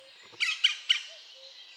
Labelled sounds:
European Green Woodpecker (Picus viridis)
- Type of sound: call
- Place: Etang du rupt near La Chapelle-sur-Erdre, Loire-Atlantique, Pays de la Loire, France
- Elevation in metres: 20
- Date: 2022-05-04 08:53